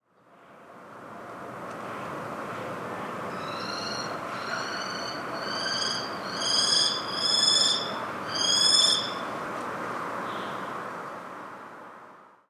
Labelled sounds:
Common Kestrel (Falco tinnunculus)
- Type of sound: call
- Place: Tianlin Community, Shanghai, China
- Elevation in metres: 10
- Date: 2023-01-05 12:47